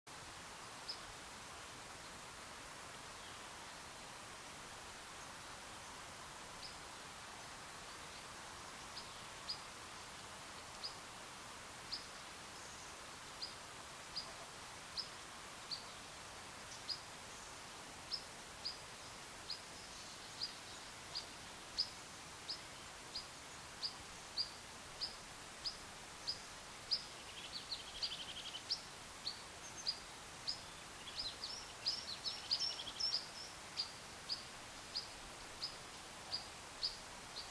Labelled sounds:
European Pied Flycatcher (Ficedula hypoleuca)
- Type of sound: call
- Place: observatorio de la rocina, el rocío, huelva, andalucía, Spain
- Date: 2015-10-02